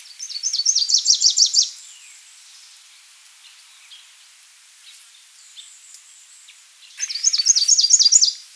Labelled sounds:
Slate-throated Whitestart (Myioborus miniatus)
- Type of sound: song
- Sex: male
- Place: Tlalpan (near Ciudad de México), Ciudad de México, Mexico
- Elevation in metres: 3000
- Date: 2019-03-06 11:30
- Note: High-pass filter used